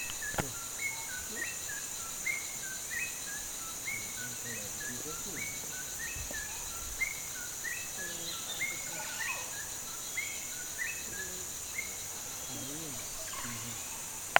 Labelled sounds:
Yellow-tailed Oriole (Icterus mesomelas)
- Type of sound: song
- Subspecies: salvinii
- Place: Area of Selva Bananito lodge, Limón, Costa Rica
- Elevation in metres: 100
- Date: 2018-03-10 16:00
- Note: habitat forest edge